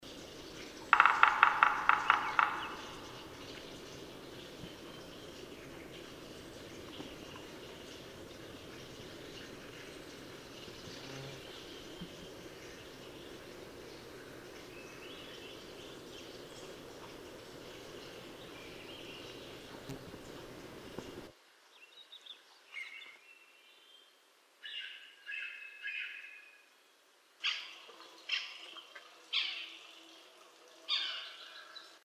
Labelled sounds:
Red-breasted Sapsucker (Sphyrapicus ruber)
- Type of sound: call, drumming
- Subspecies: ruber
- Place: Purden Lake Provincial Park, British Columbia, Canada
- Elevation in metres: 800
- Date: 2014-06-26 07:30
- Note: pure ruber was seen in the territory of what I recorded, but the bird drumming and calling was not actually seen at the time; interval shortened at 0:27